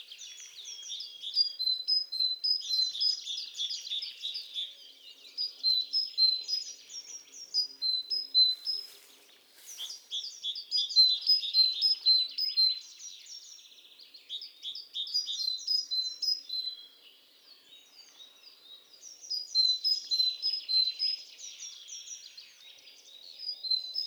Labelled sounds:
Great Tit (Parus major)
- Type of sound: song